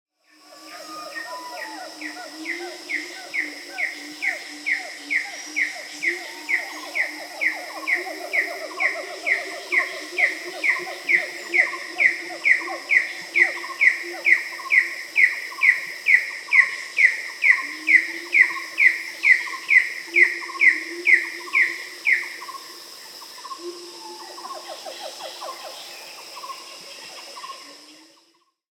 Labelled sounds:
Malayan Partridge (Arborophila campbelli)
- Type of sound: song
- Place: Fraser's Hill, Pahang, Malaysia
- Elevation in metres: 1200
- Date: 2019-09-12 10:30